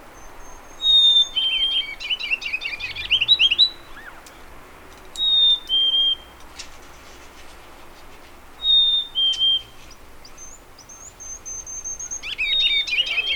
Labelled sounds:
Ruby-crowned Kinglet (Corthylio calendula)
- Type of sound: song